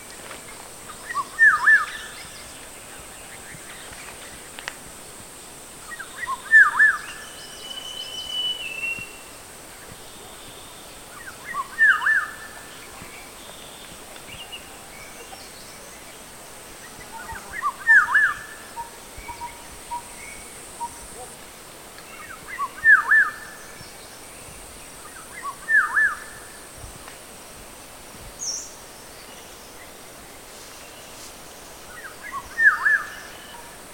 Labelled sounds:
Slender-billed Oriole (Oriolus tenuirostris)
- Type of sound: song
- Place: Tambon Pong Nam Ron, Amphoe Fang, Chang Wat Chiang Mai, Thailand
- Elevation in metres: 1600
- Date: 2014-02-26 08:30
- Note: One male high in treetops on open evergreen slope with isolated trees at 1650m